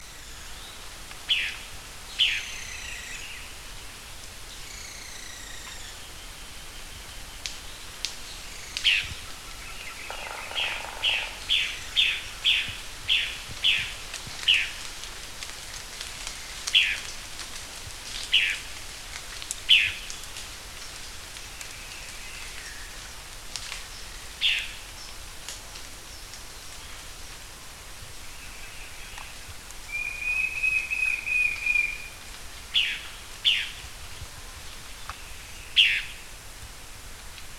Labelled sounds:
Three-striped Flycatcher (Conopias trivirgatus)